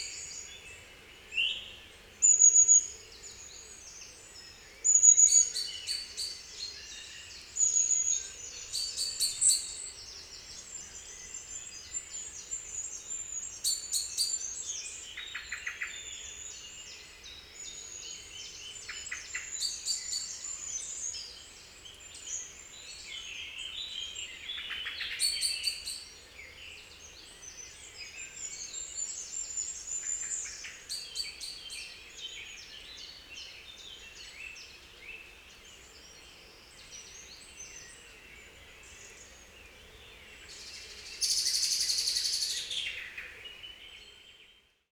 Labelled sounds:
Common Blackbird (Turdus merula)